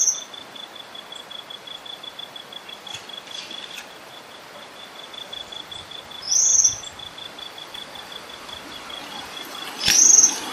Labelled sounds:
Tropical Kingbird (Tyrannus melancholicus)
- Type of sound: song